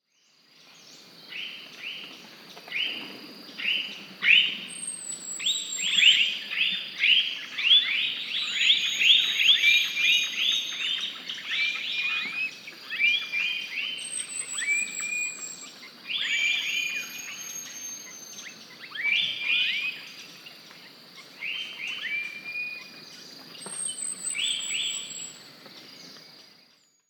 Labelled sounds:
Grey-headed Parakeet (Psittacula finschii)
- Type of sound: call, song
- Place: Thikhong Substation, Thung Yai Naresuan Wildlife Sanctuary, Thailand
- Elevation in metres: 800
- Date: 2017-12-09 08:30